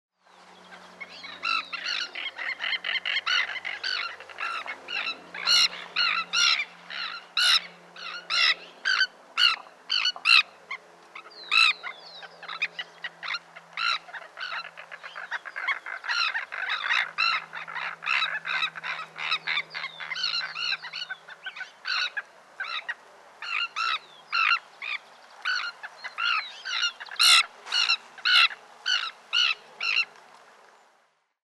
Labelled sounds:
South American Tern (Sterna hirundinacea)
- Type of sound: call
- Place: Porvenir, XII Región, Chile
- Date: 2018-12-11 16:00